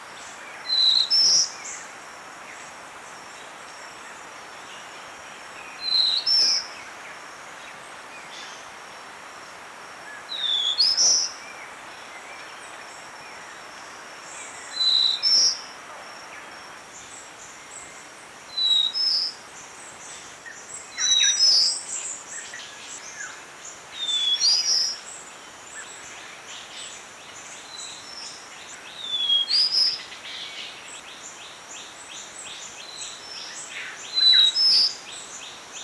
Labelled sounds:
Palawan Flycatcher (Ficedula platenae)
- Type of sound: song
- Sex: male
- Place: Palawan; Iwahig, Philippines
- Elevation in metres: 80
- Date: 1985-03-31 08:00
- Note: Two males a few m above the ground in small trees, in shady secondary forest near Balsahan stream